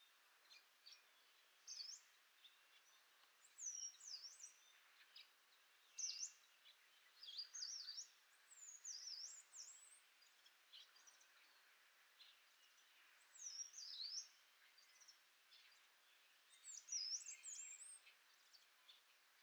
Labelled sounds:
Yellow-browed Warbler (Phylloscopus inornatus)
- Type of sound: song